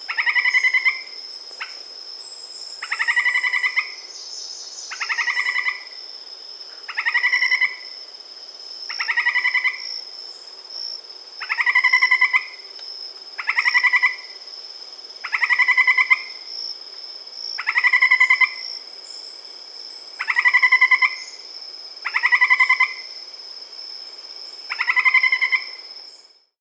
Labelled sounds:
White-crowned Tapaculo (Scytalopus atratus)
- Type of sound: song
- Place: RNA Arrierito Anqioqueño, Anorí, Antioquia, Colombia
- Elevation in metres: 1600
- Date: 2020-03-11 09:30